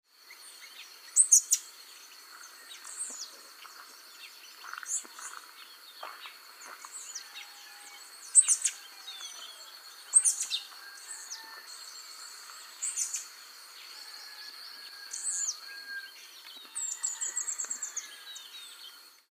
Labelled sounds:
Lemon-rumped Tanager (Ramphocelus icteronotus)
- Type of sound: song
- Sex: male
- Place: Mindo, Pichincha, Ecuador
- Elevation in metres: 1200
- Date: 2013-12-05 07:14